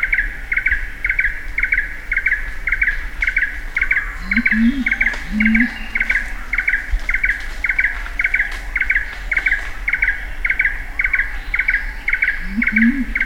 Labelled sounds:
Blue-eared Barbet (Psilopogon duvaucelii)
- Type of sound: song